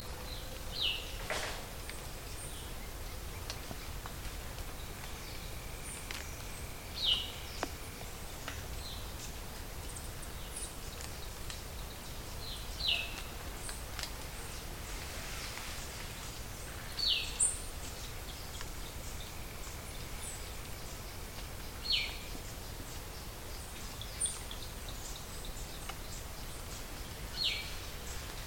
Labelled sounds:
Bicknell's Thrush (Catharus bicknelli)
- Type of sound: call
- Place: Zapoten, Dominican Republic
- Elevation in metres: 2000
- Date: 2013-11-02 08:10
- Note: Recorded in a broadleaf forest in the Sierra de Bahoruco near the border with Haiti. Natural vocalizations. Equipment: Olympus LS-10 equipped with a Sennheiser MKE-400 short shotgun microphone. Modifications to the file: cropped at both ends and amplified by a factor of four